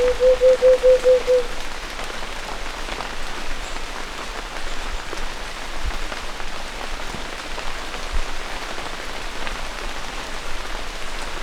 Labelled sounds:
Variegated Antpitta (Grallaria varia)
- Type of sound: song